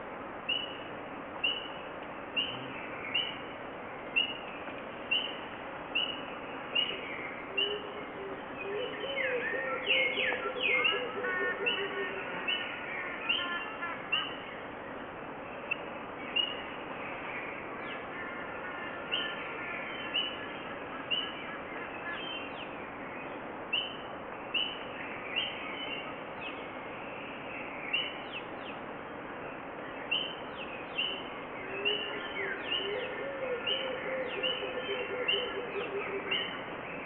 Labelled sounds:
Eastern Bronze-naped Pigeon (Columba delegorguei)
- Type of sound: song